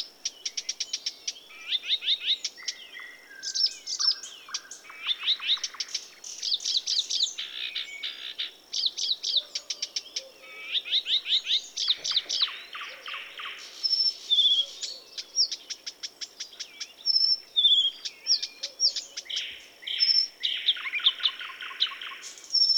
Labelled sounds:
Blyth's Reed Warbler (Acrocephalus dumetorum)